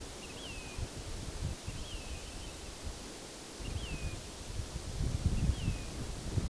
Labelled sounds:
Say's Phoebe (Sayornis saya)
- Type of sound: song
- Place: Bear Canyon, Pryor Mountains, Carbon County, Montana, United States
- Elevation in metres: 1600
- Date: 2017-05-19 14:46